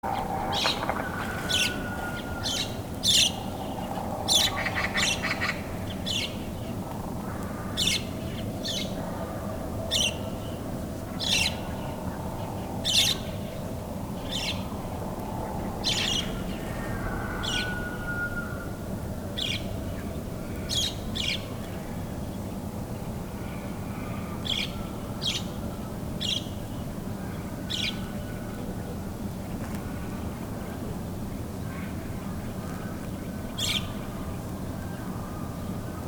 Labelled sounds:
White-cheeked Starling (Spodiopsar cineraceus)
- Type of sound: call
- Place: Sibirtsevo, Chernigovskiy rayon, Primorskiy kray, Russian Federation
- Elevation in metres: 70
- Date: 2015-04-24 09:00